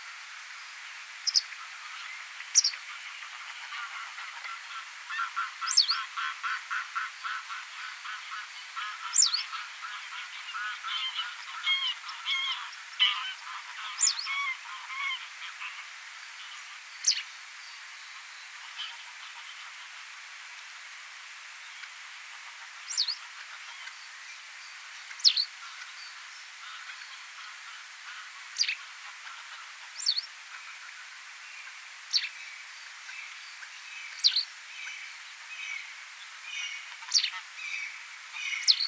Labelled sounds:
White Wagtail (Motacilla alba)
- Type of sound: call